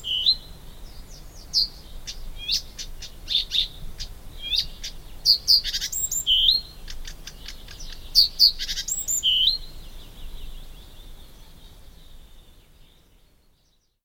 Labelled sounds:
Blyth's Reed Warbler (Acrocephalus dumetorum)
- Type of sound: song